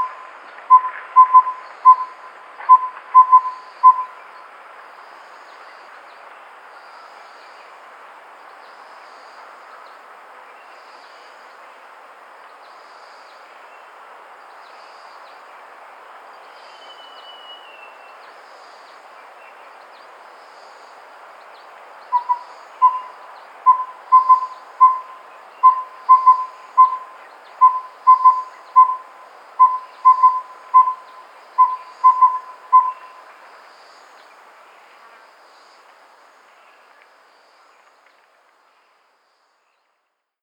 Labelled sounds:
Collared Owlet (Taenioptynx brodiei)
- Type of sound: song